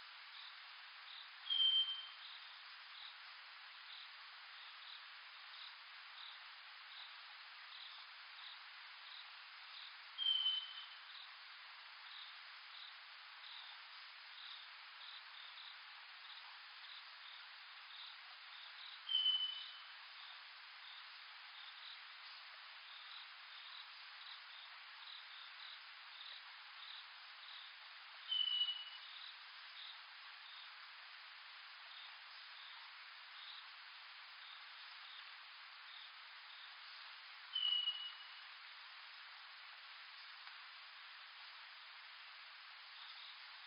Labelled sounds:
Southern Nightingale-Wren (Microcerculus marginatus)